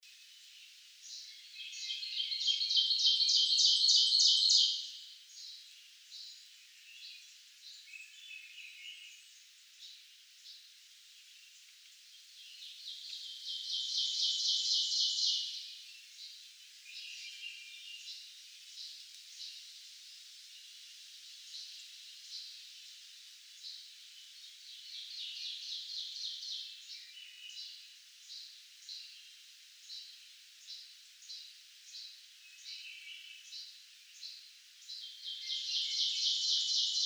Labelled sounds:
Ovenbird (Seiurus aurocapilla)
- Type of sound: song
- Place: Luyben Mainline Access Road, Liard Highway, British Columbia, Canada
- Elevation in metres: 600
- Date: 2014-06-16 08:31
- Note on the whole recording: three Ovenbirds singing at once; in Populus grove, regenerating